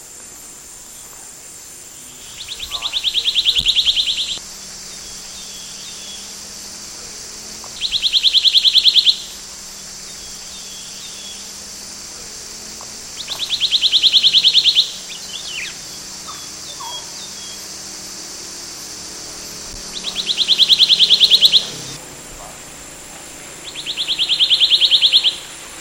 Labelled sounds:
Moluccan Flycatcher (Myiagra galeata)
- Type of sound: song
- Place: Weda, Central Halmahera, North Maluku, Indonesia
- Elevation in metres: 80
- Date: 2014-09-21 15:00